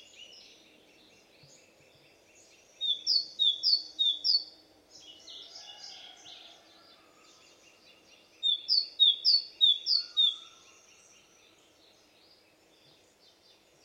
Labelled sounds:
Japanese Tit (Parus minor)
- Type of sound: song